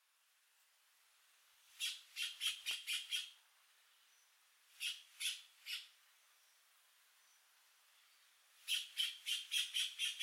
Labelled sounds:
White-billed Buffalo Weaver (Bubalornis albirostris)
- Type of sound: call
- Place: Simal, Fatick, Senegal
- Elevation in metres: 10
- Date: 2015-05-01 19:00
- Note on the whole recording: A few birds calling shortly before dusk; possibly in a tree used as a night roost